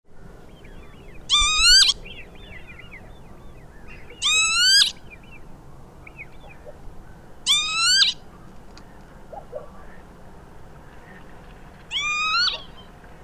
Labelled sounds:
Northern Lapwing (Vanellus vanellus)
- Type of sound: flight call
- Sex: male
- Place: Popowo Koscielne, Poland
- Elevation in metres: 80
- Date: 2015-02-28 13:00